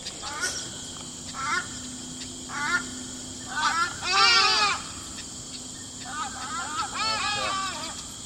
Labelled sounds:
Hadada Ibis (Bostrychia hagedash)
- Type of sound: call
- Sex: male
- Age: juvenile
- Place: Hwange, Matabeleland North, Zimbabwe
- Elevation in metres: 950
- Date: 2014-11-16 18:00